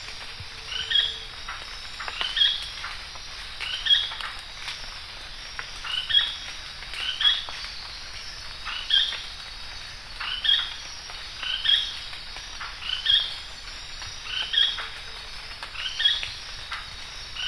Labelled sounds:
Chestnut-throated Spinetail (Synallaxis cherriei)
- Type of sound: song
- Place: Carajás, Aguas Claras area, Pará, Brazil
- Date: 2005-01-20 07:30
- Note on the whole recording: ID certainty 100%. (Archiv. tape 356 side B track 10 seq. B)